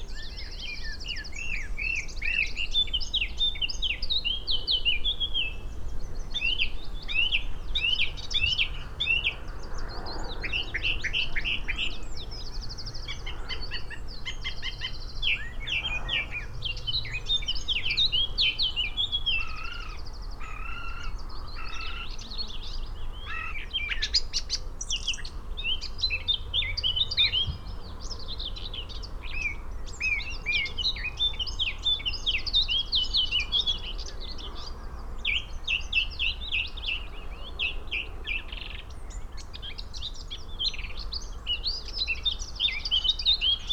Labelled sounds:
Eurasian Blackcap (Sylvia atricapilla)
- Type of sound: song